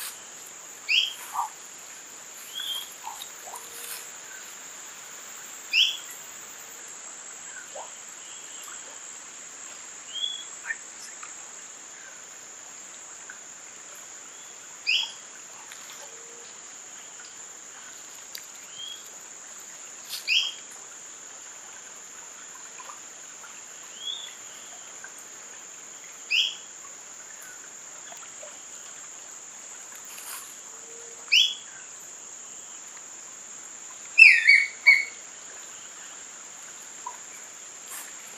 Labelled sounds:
Stripe-necked Tody-Tyrant (Hemitriccus striaticollis)
- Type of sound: call